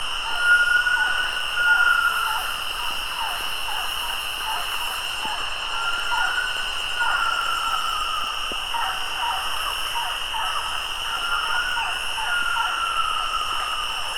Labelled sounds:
Great Tinamou (Tinamus major)
- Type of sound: song
- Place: Lower Rio Caura area, Bolivar, Venezuela
- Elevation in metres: 50
- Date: 1997-03-26 18:00
- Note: ID certainty 100%. (Archiv. tape 55 side B track 15 seq. A)